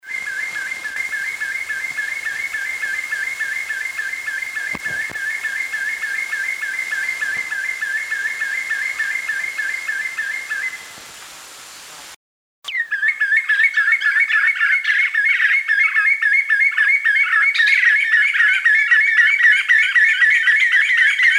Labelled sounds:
Black-fronted Nunbird (Monasa nigrifrons)
- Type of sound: song
- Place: Cristalino Jungle Lodge, MT, Brazil
- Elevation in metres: 260
- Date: 1997-09-02 09:26
- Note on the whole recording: Serra trail, near river - first cut of single bird, spontaneous - second cut, two birds, after playback